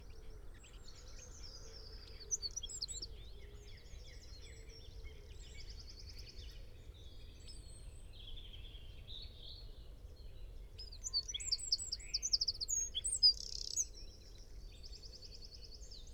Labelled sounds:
Eurasian Wren (Troglodytes troglodytes)
- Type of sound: song
- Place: Ryedale District (near West Lutton), North Yorkshire, England, United Kingdom
- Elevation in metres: 100
- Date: 2016-04-20 06:57